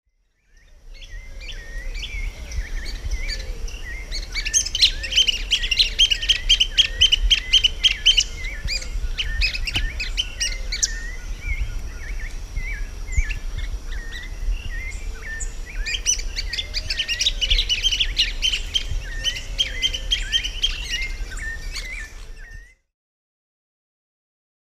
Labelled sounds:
Yellow Tyrannulet (Capsiempis flaveola)
- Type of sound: song
- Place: Bocana de Puriscal, San José, Costa Rica
- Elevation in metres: 650
- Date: 2019-04-05 10:00